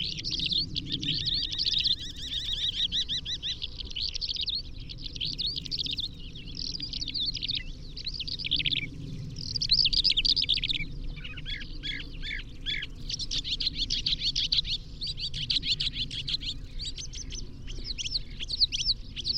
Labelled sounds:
Calandra Lark (Melanocorypha calandra)